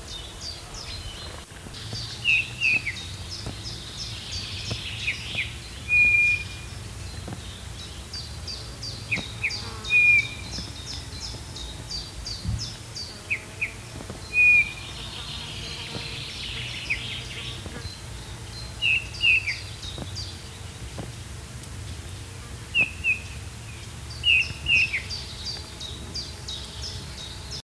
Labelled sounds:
Eurasian Bullfinch (Pyrrhula pyrrhula)
- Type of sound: song